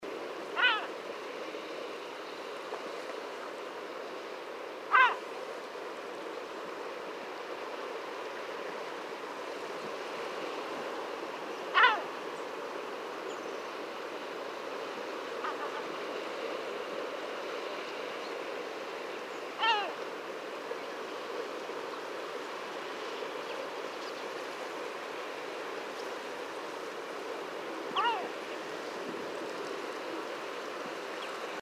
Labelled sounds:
Yellow-legged Gull (Larus michahellis)
- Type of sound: flight call
- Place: Soses, riu Segre, Catalunya, Spain
- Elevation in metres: 110
- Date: 2014-02-15 18:16